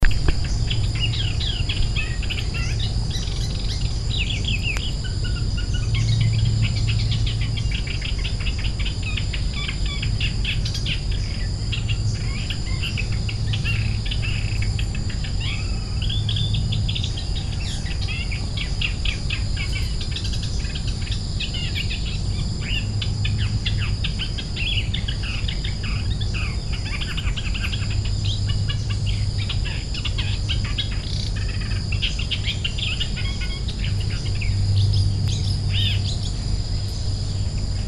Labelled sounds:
Thick-billed Warbler (Arundinax aedon)
- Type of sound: song
- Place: Hanoi, Vietnam
- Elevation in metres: 20
- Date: 2015-05-02 11:00
- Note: passage migrant